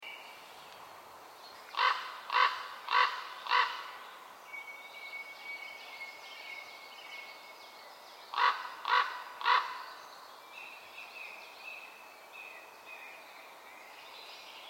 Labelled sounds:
Northern Raven (Corvus corax)
- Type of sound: call
- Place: Enschede, Enschede, Overijssel, Netherlands
- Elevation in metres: 60
- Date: 2019-03-30 18:00